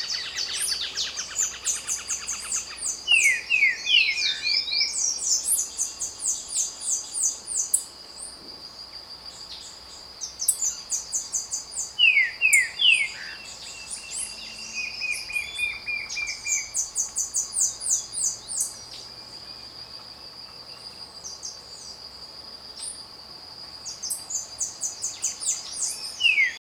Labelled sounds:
Saffron-billed Sparrow (Arremon flavirostris)
- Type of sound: song